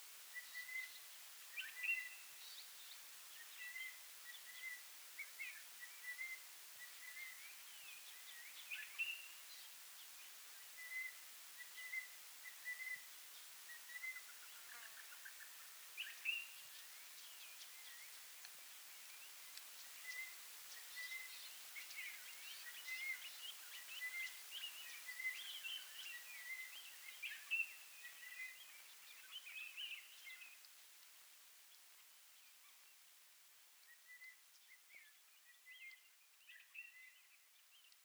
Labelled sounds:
Angolan Cave Chat (Cossypha ansorgei)
- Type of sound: call